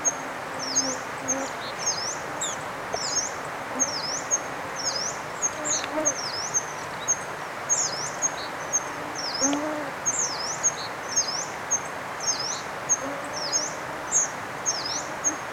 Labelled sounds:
Olive-backed Pipit (Anthus hodgsoni)
- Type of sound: alarm call